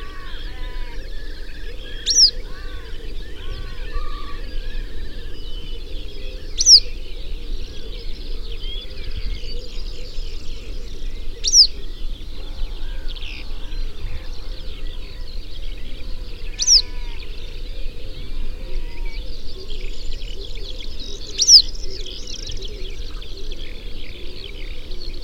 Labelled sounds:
Western Yellow Wagtail (Motacilla flava)
- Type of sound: call